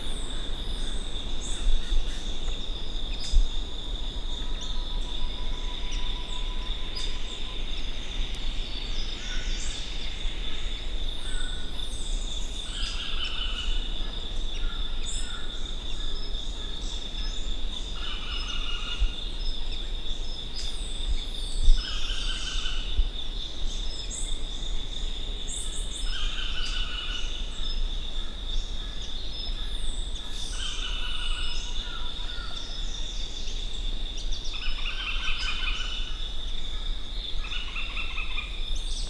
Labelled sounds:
White-eyed Foliage-gleaner (Automolus leucophthalmus)
- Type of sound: call